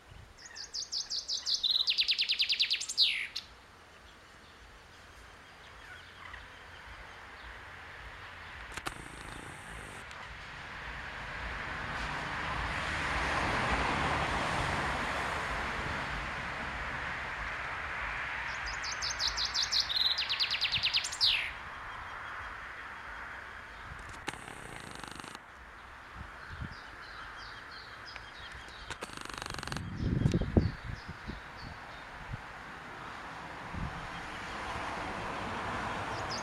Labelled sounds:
Common Chaffinch (Fringilla coelebs)
- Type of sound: song